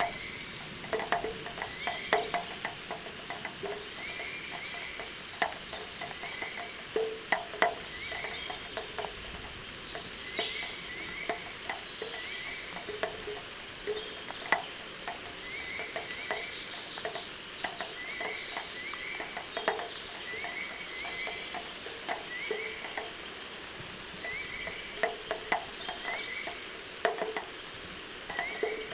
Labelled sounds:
White-throated Thrush (Turdus assimilis)
- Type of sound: song